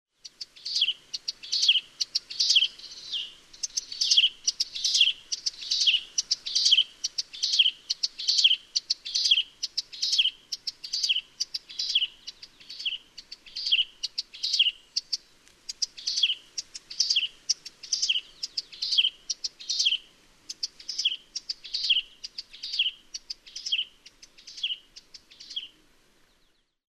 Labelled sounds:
Red-tailed Vanga (Calicalicus madagascariensis)
- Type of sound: call
- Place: Bemanevika, Mahajanga, Madagascar
- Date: 2012-10-07 06:00